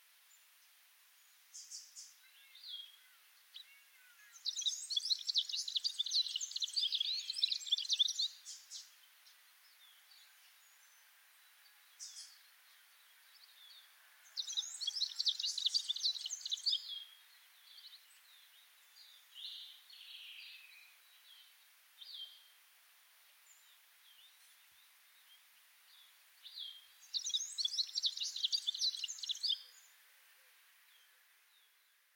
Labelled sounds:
Cape Canary (Serinus canicollis)
- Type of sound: song